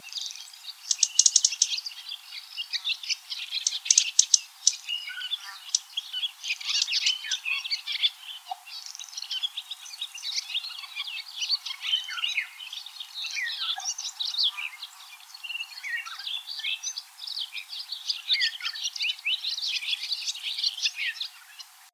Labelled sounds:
Common Whitethroat (Curruca communis)
- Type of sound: song
- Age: adult
- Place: City of Matlosana (near Klerksdorp), Southern DC, North West, South Africa
- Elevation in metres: 1400
- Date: 2022-03-19 08:00
- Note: Calling from scattered thorn trees with overgrown weeds